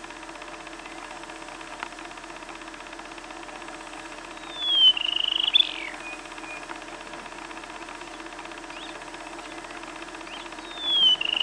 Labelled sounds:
African Rock Pipit (Anthus crenatus)